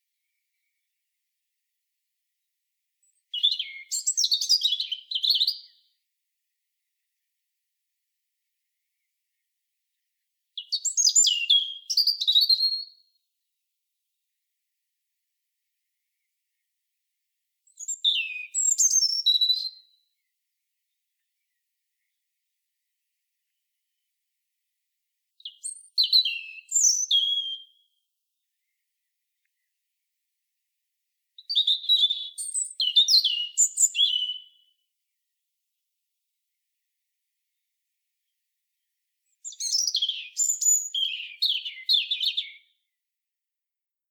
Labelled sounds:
European Robin (Erithacus rubecula)
- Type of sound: song